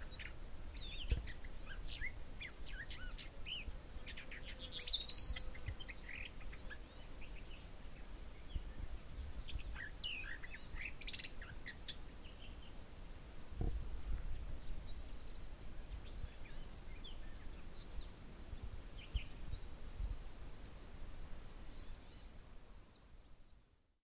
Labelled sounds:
Eastern Orphean Warbler (Curruca crassirostris)
- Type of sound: song